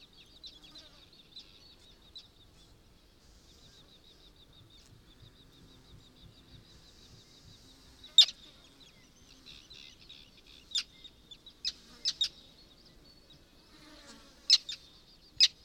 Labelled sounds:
Arctic Tern (Sterna paradisaea)